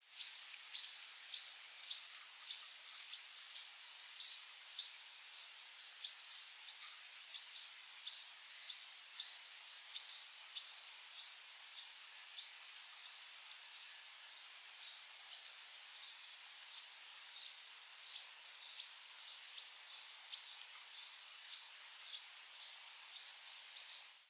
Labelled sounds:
European Pied Flycatcher (Ficedula hypoleuca)
- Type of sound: call
- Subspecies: hypoleuca
- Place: Marais de l'Etournel, Pougny, Ain, France
- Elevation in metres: 340
- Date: 2014-09-08 10:00
- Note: Call by a migrant